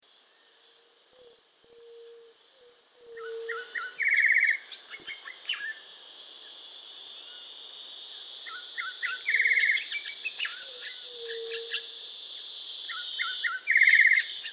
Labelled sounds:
Blue-grey Saltator (Saltator coerulescens)
- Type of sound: duet, song
- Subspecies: azarae
- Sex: female, male
- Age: adult
- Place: Barba Azul Nature Reserve, Beni, Bolivia
- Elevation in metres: 150
- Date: 2021-11-12 11:04
- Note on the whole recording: duet, at least two birds on interior perches at forest edge, about 8 m up, one giving the chatter duet part, the other, not seen well, apparently doing the song; example of more complicated vocalizations the several after 0:57, or 1:58 or 2:13